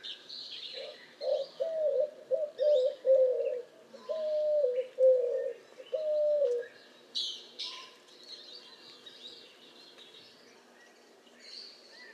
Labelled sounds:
White-winged Dove (Zenaida asiatica)
- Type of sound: song